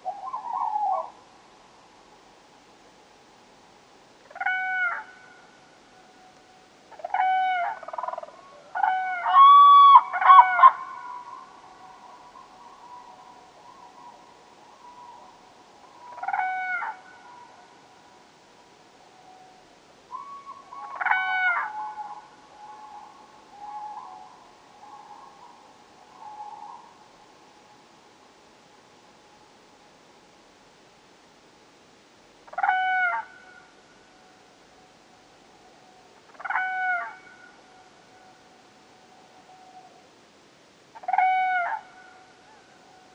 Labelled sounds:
Common Crane (Grus grus)